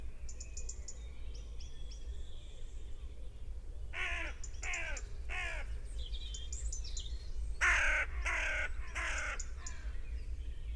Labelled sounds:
Hooded Crow (Corvus cornix)
- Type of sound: call
- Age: adult
- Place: Copper Lane, Meath, County Meath, Ireland
- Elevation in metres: 90
- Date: 2022-03-06 17:00
- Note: Resident pair calls